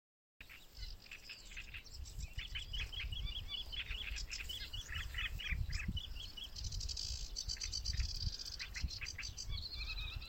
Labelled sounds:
Great Reed Warbler (Acrocephalus arundinaceus)
- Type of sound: song, subsong
- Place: Great Britain (near Cley next the Sea), Norfolk, England, United Kingdom
- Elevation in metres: 0
- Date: 2020-05-09 09:30